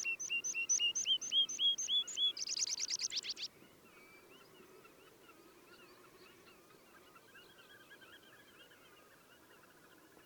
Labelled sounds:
Meadow Pipit (Anthus pratensis)
- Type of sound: song